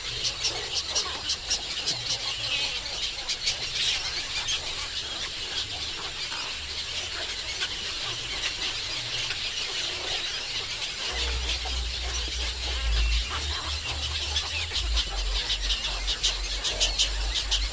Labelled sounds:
Western Cattle Egret (Bubulcus ibis)
- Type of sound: song